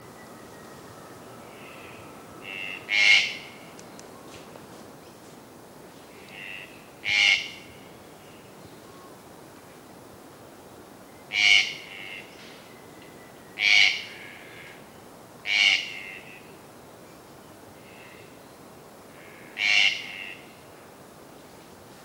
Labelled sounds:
Green-billed Toucan (Ramphastos dicolorus)
- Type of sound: song
- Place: Itatiaia National Park, Rio de Janeiro, Brazil
- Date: 2004-07-29 09:15
- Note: ID certainty 100%. (Archiv. tape 326 side B track 13 seq. B)